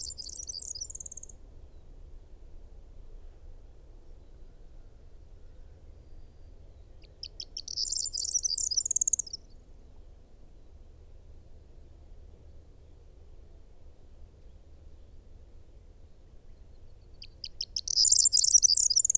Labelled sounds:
Corn Bunting (Emberiza calandra)
- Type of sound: song